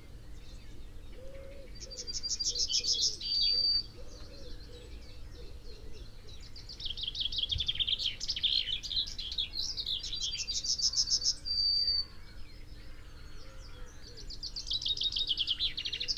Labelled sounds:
Common Whitethroat (Curruca communis)
- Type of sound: song